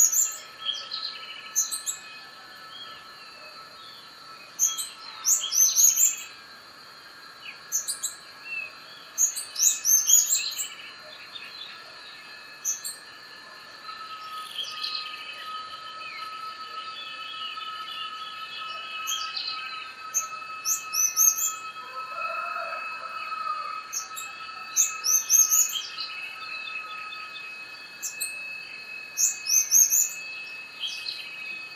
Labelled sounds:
Crowned Slaty Flycatcher (Griseotyrannus aurantioatrocristatus)
- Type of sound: song